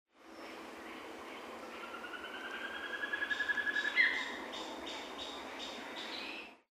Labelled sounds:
Greyish Mourner (Rhytipterna simplex)
- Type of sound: song
- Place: Sinop, Mato Grosso, Brazil
- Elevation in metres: 360
- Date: 2016-08-01 08:00